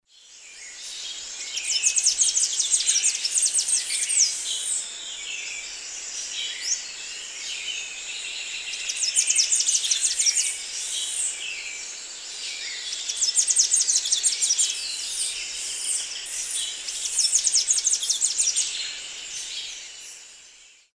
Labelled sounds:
Palm Tanager (Thraupis palmarum)
- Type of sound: call, song
- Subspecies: violilavata
- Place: Esmeraldas: Playa de Oro, village and vicinity, Río Santiago, Ecuador
- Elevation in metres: 60
- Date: 1997-03-07